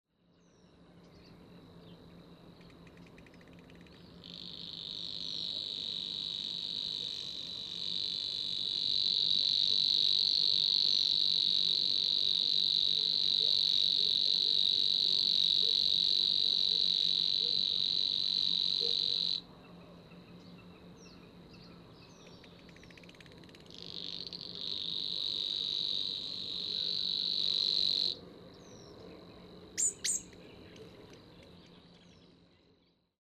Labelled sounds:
Savi's Warbler (Locustella luscinioides)
- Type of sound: call, song
- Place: Dojlidy Ponds, Białystok, Podlaskie Voivodeship, Poland
- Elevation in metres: 140
- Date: 2020-07-07 20:30
- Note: habitat: bird singing from willows growing in a reed bed